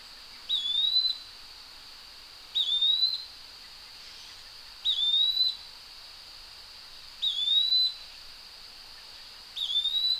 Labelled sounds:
Eastern Wood Pewee (Contopus virens)
- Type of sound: song